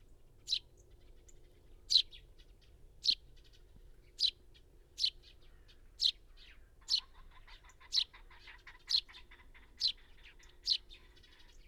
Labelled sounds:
Eurasian Tree Sparrow (Passer montanus)
- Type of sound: call